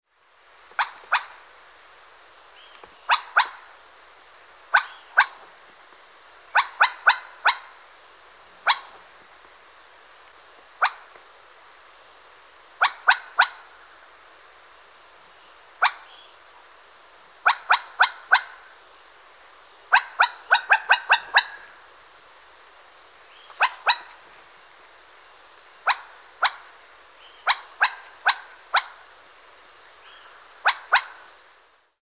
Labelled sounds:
Black-throated Huet-huet (Pteroptochos tarnii)
- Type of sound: song
- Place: PN Lago Puelo, Chubut, Argentina